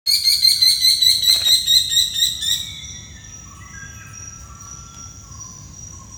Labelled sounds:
Maroon Woodpecker (Blythipicus rubiginosus)
- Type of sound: call
- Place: Canopy Walkway, RDC, Sandakan District (near Sandakan), Bahagian Sandakan, Sabah, Malaysia
- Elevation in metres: 40
- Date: 2022-11-18 06:29